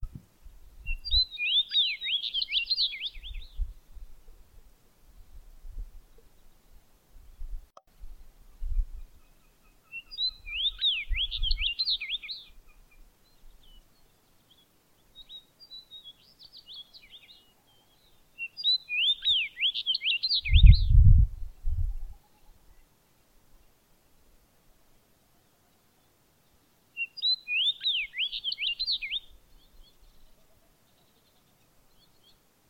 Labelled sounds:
Red Fox Sparrow (Passerella iliaca)
- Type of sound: song
- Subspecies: zaboria
- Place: Salmon Lake, Nome Census Area, Alaska, United States
- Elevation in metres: 140
- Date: 2017-06-04 08:30